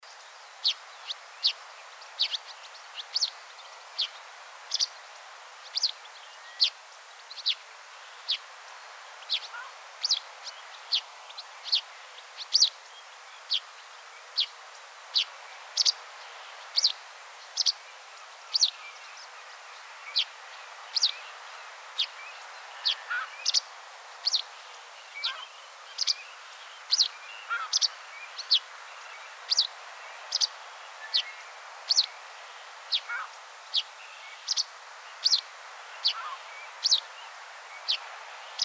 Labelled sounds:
White Wagtail (Motacilla alba)
- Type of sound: call
- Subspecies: yarrellii
- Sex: male
- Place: Kelling (The Hard), Norfolk, England, United Kingdom
- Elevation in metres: 20
- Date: 2021-07-24 06:39
- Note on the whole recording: on a fencepost, and probably breeding nearby